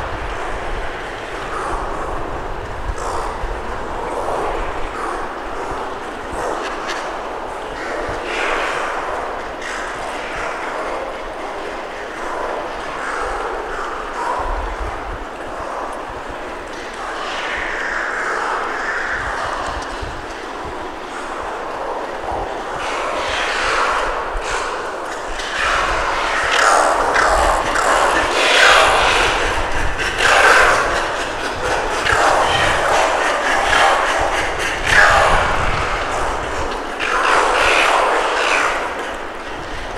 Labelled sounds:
Oilbird (Steatornis caripensis)